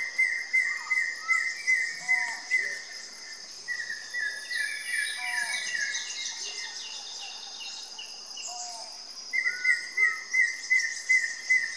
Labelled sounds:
Goeldi's Antbird (Percnostola goeldii)
- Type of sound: song